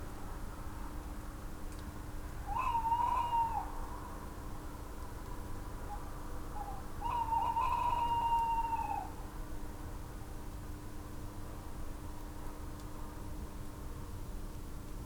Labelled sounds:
Tawny Owl (Strix aluco)
- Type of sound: call
- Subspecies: aluco
- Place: Ryedale District, (near Helperthorpe), North Yorkshire, England, United Kingdom
- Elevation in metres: 90
- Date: 2020-11-20 17:47